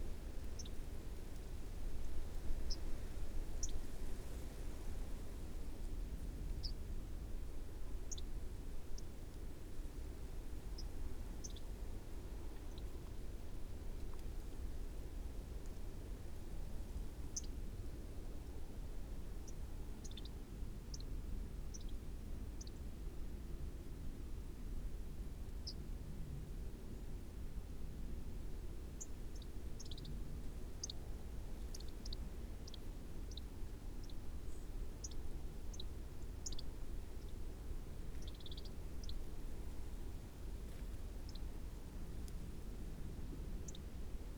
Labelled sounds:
Yellowhammer (Emberiza citrinella)
- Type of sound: call